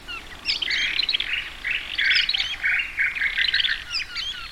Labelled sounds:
Tataupa Tinamou (Crypturellus tataupa)
- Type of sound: song
- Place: Boa Nova dry area, Bahia, Brazil
- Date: 2004-02-04 06:00
- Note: ID certainty 100%. (Archiv. tape 306 side B track 19 seq. A)